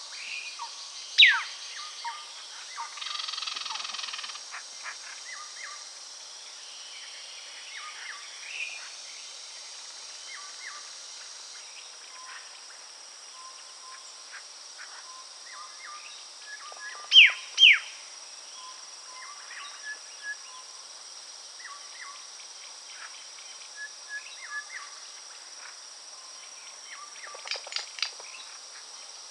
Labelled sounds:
Black-backed Puffback (Dryoscopus cubla)